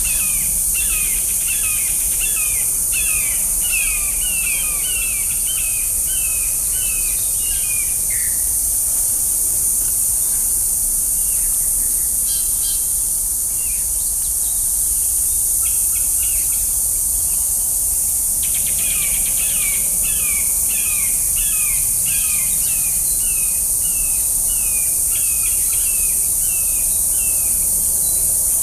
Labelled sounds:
Red-shouldered Hawk (Buteo lineatus)
- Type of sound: call
- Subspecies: elegans
- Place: Hassayampa River Preserve, Wickenburg, Maricopa County, Arizona, United States
- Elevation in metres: 600
- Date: 2017-07-12 11:30